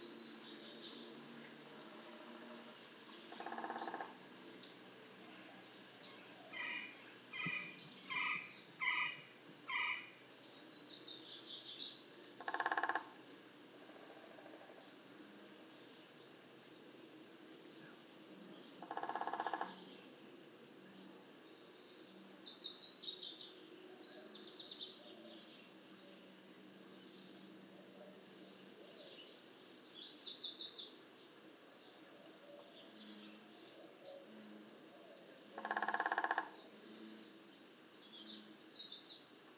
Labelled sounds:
Gila Woodpecker (Melanerpes uropygialis)
- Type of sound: call, drumming
- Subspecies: uropygialis
- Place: San Bernardino National Wildlife Refuge, Cochise County, Arizona, United States
- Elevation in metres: 1100
- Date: 2020-06-21 06:09
- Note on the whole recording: not seen drumming; counter-drumming to another bird off to the side; much calling